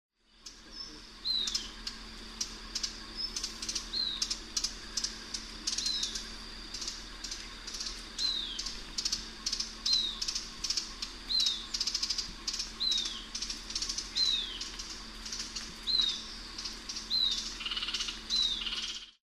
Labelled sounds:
Grey-chinned Sunbird (Anthreptes tephrolaemus)
- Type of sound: call
- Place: Buhoma, Bwindi Impenetrable Forest, Uganda
- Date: 2022-06-25 08:00